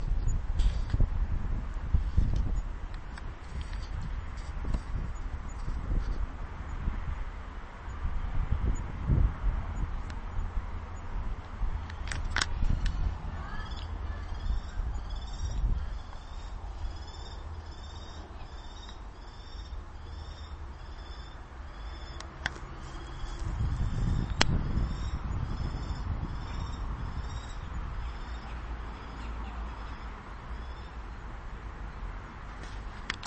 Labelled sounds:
Common Kestrel (Falco tinnunculus)
- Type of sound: alarm call, call
- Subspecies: tinnunculus
- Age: adult
- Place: Gmina Kęty (near Kęty), Powiat oświęcimski, Małopolskie, Poland
- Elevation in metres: 280
- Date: 2021-04-10 14:44
- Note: voice from abandoned building where jackdaws have colony